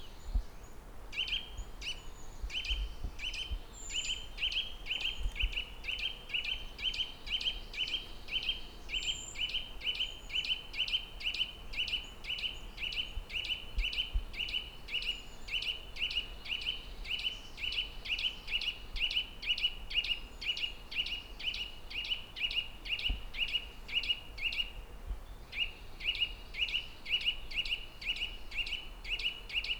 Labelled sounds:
Eurasian Nuthatch (Sitta europaea)
- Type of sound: call
- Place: Lower Woods, Gloucestershire, England, United Kingdom
- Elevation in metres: 90
- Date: 2019-04-21 15:54
- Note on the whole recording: Handheld recording using an Olympus LS-12 and Sennheiser ME66 on a clear and very warm day. Oak woodland. EQ used to reduce some dog barks at the end